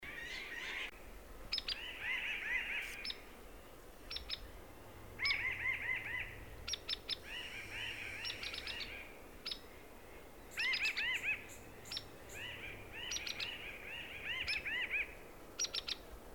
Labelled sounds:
Hairy Woodpecker (Leuconotopicus villosus)
- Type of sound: call
- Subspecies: scrippsae
- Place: La Corona Arriba, Sierra San Pedro Martir, Baja California, Mexico
- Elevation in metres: 2400
- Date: 2001-06-16
- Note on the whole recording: calls, singles, doubles, triples, grading into regular rattles